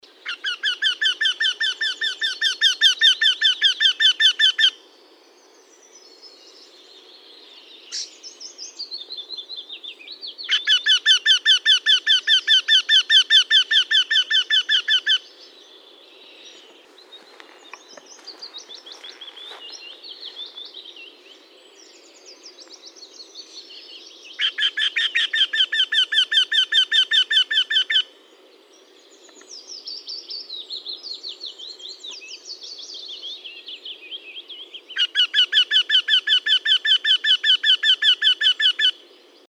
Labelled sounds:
Eurasian Wryneck (Jynx torquilla)
- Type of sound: song
- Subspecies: torquilla
- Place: Mookerhei, Mook en Middelaar, Limburg, Netherlands
- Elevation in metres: 40
- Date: 2020-05-21 20:30